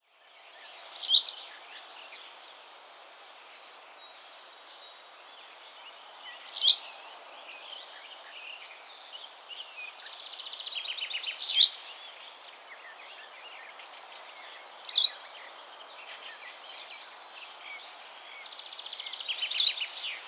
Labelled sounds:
White Wagtail (Motacilla alba)
- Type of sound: song
- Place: Östersundom, Helsinki, Uusimaa, Finland
- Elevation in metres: 0
- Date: 2021-06-01 04:45